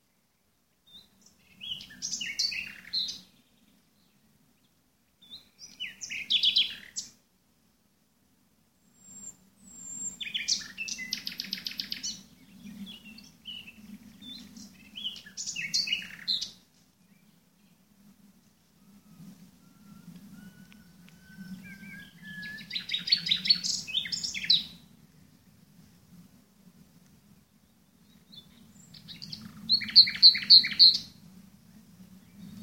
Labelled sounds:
Common Nightingale (Luscinia megarhynchos)
- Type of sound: song